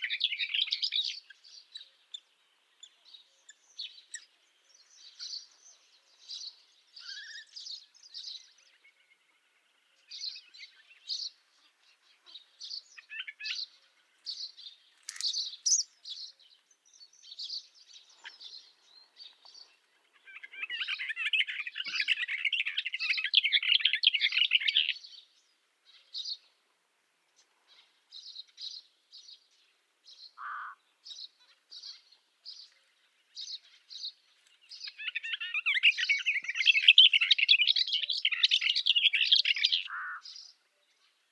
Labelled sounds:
Booted Warbler (Iduna caligata)
- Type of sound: song